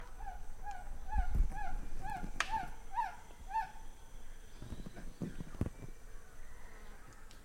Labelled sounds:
Black-tailed Trogon (Trogon melanurus)
- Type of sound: song
- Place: Barro Colorado Nature Monument, Colón, Panama
- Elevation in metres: 60
- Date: 2014-07-09 08:00
- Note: Recorded in 60 year-old forest